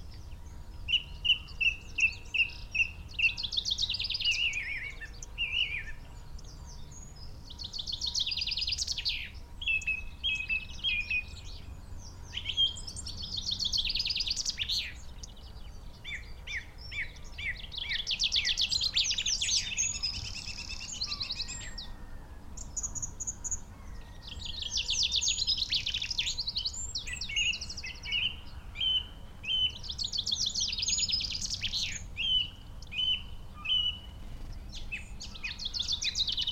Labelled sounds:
Common Chaffinch (Fringilla coelebs)